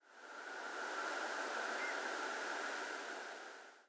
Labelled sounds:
Little Bittern (Ixobrychus minutus)
- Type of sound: call, flight call
- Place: Tychy Hetmańska (near Tychy), Tychy, śląskie, Poland
- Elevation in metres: 260
- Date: 2019-08-23 21:40
- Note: Nocturnal recording in the city, high pass filter 1800 Hz6dB, ZOOM H1